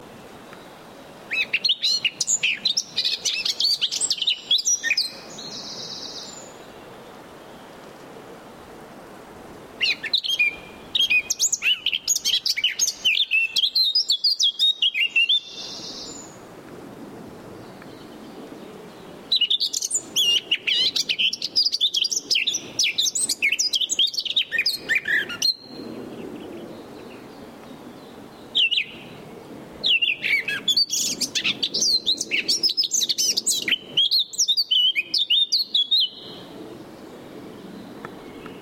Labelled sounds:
Eurasian Blackcap (Sylvia atricapilla)
- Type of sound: song
- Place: Kotten, Winterswijk, Gelderland, Netherlands
- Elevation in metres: 50
- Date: 2017-04-18 08:00